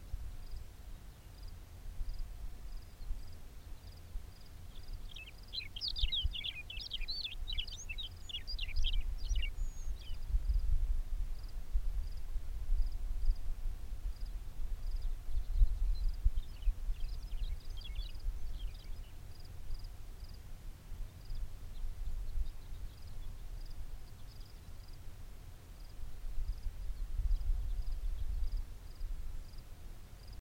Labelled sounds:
Thick-billed Longspur (Rhynchophanes mccownii)
- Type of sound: song